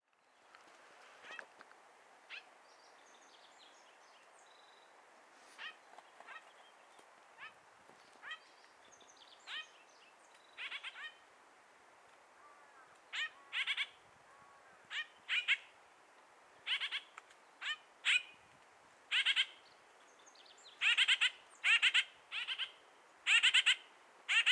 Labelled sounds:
White-winged Grosbeak (Mycerobas carnipes)
- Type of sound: call
- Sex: female, male
- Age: adult
- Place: Zaamin Ultra (near Myk), Zomin tumani, Jizzax viloyati, Uzbekistan
- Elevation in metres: 1900
- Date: 2021-06-16 07:00